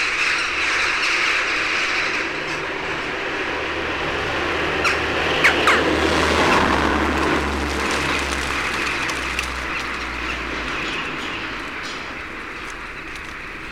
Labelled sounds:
Western Jackdaw (Coloeus monedula)